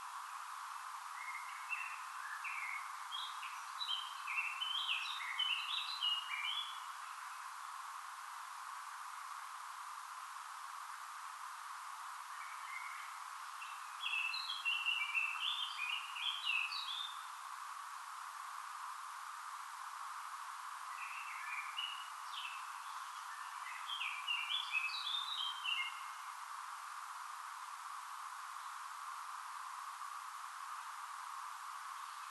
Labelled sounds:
Eurasian Blackcap (Sylvia atricapilla)
- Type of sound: song